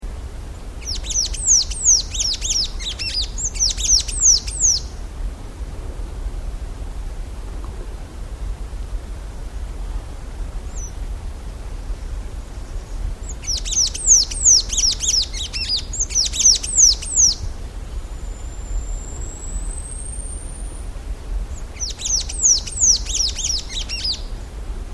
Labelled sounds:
Sayaca Tanager (Thraupis sayaca)
- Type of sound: song
- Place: Río Achirales, Tariquia, Tarija, Bolivia
- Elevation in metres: 1730
- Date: 1992-10-04 15:30